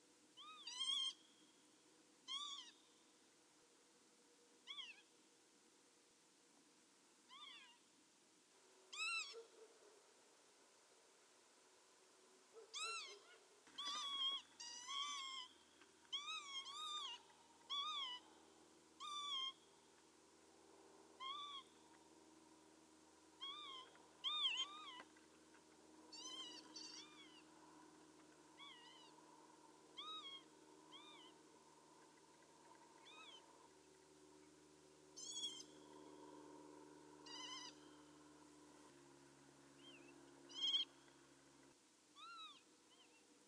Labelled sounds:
Northern Lapwing (Vanellus vanellus)
- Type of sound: call
- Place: Arrondissement de Dreux (near Saint-Lucien), Eure-et-Loir, Centre-Val de Loire, France
- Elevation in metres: 140
- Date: 2022-01-18 18:30